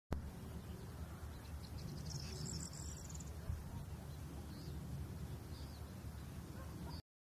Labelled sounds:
Corn Bunting (Emberiza calandra)
- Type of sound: call
- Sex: male
- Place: Alessandria (near Litta Parodi), Alessandria, Piedmont, Italy
- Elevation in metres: 110
- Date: 2013-04-07 10:30